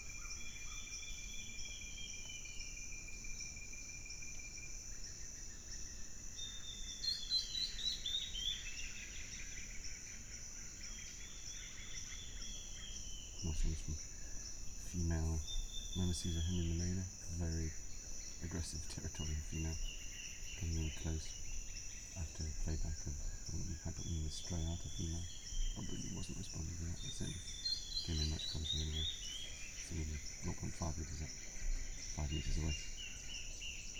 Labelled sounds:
Southern Chestnut-tailed Antbird (Sciaphylax hemimelaena)
- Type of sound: song